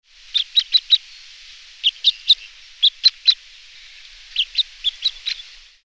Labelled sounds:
Rosy-billed Pochard (Netta peposaca)
- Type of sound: call
- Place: San Javier, Santa Fe, Argentina
- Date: 2007-03-15